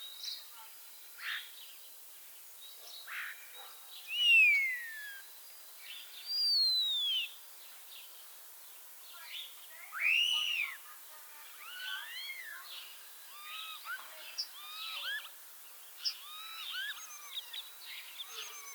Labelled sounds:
Common Starling (Sturnus vulgaris)